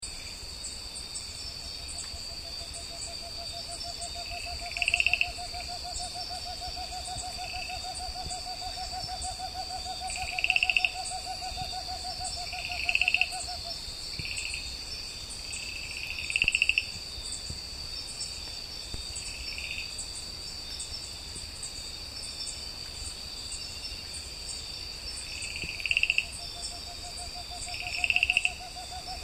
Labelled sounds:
Rufescent Screech Owl (Megascops ingens)
- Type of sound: song
- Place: quebrada la Tambora, Predio Los Andes, Vereda Honduras, Municipio de Rionegro, Santander, Colombia
- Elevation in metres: 1750
- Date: 2007-05-10 17:30